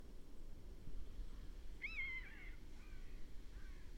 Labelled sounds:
Common Buzzard (Buteo buteo)
- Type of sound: call
- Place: Sylt, Schleswig-Holstein, Germany
- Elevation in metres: 0
- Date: 2016-10-23 12:30